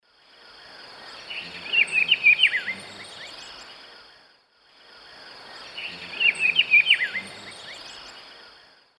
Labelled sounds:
Rufous-browed Peppershrike (Cyclarhis gujanensis)
- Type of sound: song
- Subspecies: contrerasi
- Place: Zamora-Chinchipe: SE Zumba: turnoff to Chito on La Chonta - El Chorro road, Ecuador
- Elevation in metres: 1200